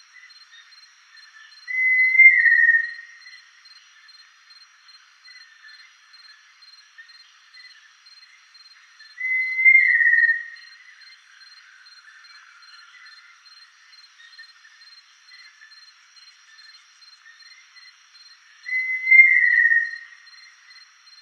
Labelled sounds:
Little Tinamou (Crypturellus soui)
- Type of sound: song